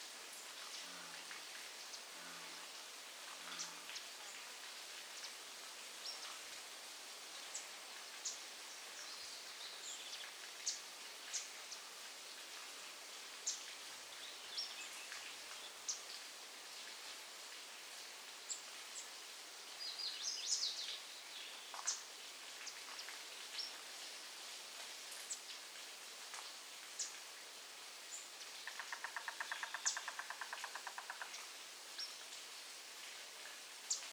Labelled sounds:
Yellow-billed Cuckoo (Coccyzus americanus)
- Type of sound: call